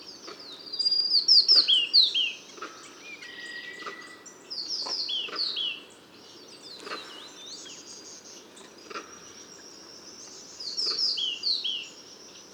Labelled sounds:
Yellow Tit (Machlolophus holsti)
- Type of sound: song
- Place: Zhongzhiguan Trail, Taiwan
- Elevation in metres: 2300
- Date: 2021-02-25 11:30